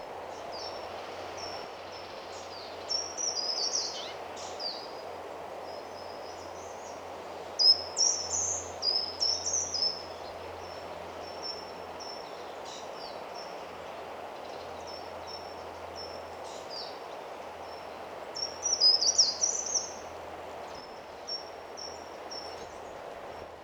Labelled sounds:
Short-toed Treecreeper (Certhia brachydactyla)